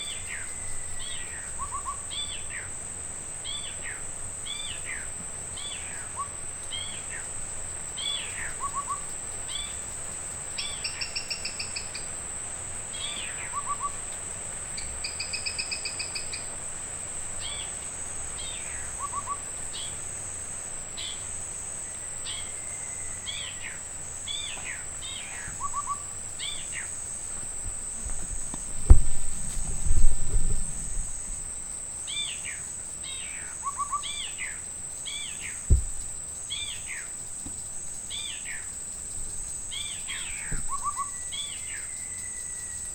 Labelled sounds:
Moustached Wren (Pheugopedius genibarbis)
- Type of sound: song